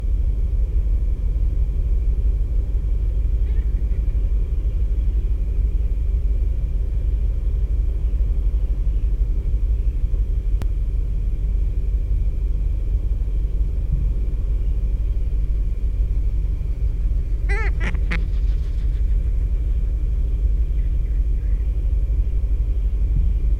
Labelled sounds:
Western Swamphen (Porphyrio porphyrio)
- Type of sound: nocturnal flight call
- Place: Devesa de L'Albufera, Valencia, Spain
- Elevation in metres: 0
- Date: 2022-07-23 02:30